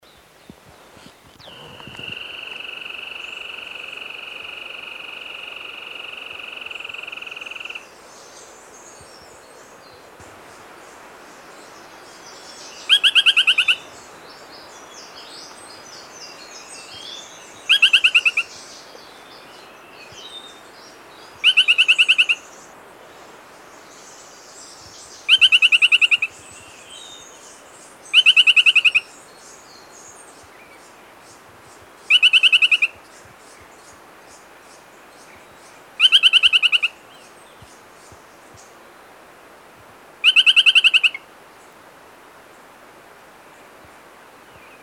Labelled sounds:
Spillmann's Tapaculo (Scytalopus spillmanni)
- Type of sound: song
- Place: Antioquia: below Méjico, Colombia
- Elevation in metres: 2950
- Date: 2004-08-20 07:25
- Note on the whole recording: Tape ref. A 347-349, 359-386